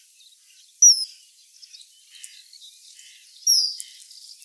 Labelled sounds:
Common Kingfisher (Alcedo atthis)
- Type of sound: flight call
- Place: Vauvert, Gard, Occitanie, France
- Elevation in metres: 0
- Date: 2017-03-11 06:30